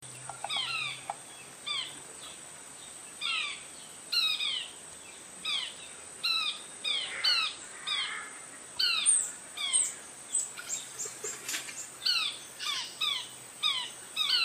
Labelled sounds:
Dusky-chested Flycatcher (Myiozetetes luteiventris)
- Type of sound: call
- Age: adult
- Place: Linha C-01, Brazil
- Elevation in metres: 100
- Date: 2018-04-14 09:30